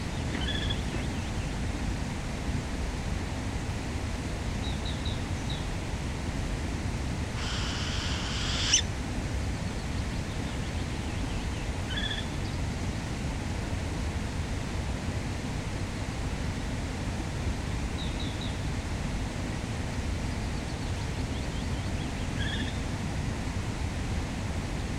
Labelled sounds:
Northern Hawk-Owl (Surnia ulula)
- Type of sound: alarm call
- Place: Protected species, locality unspecified, Sweden
- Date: 2019-06-14 04:05
- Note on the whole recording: Two individuals, during part of the recording in the same tree, so most likely a pair